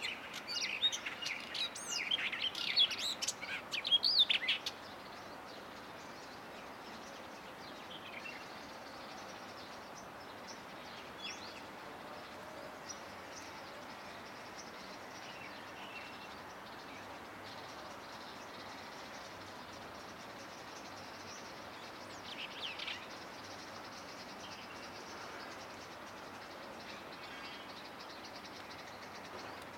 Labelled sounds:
Upcher's Warbler (Hippolais languida)
- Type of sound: song